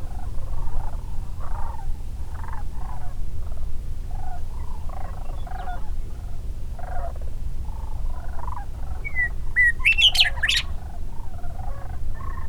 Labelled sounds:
Western Meadowlark (Sturnella neglecta)
- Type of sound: song